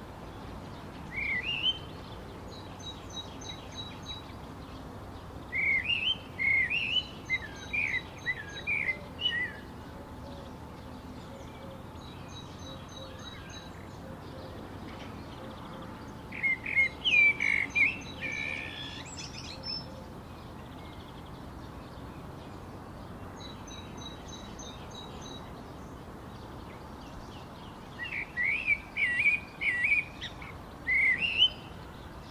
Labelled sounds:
Common Blackbird (Turdus merula)
- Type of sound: song